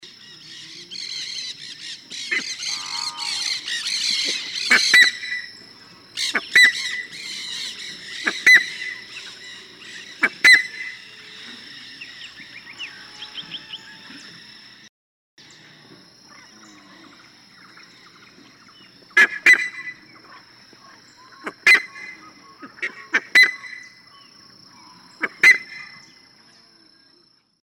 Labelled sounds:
Buff-necked Ibis (Theristicus caudatus)
- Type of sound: call
- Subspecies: hyperorius
- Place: Aquidauana, MS. Fazenda Aguapé, Brazil
- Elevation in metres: 128
- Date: 2004-07-13 06:45
- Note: Pasture beside a lake. Two takes of calls by two birds as I approached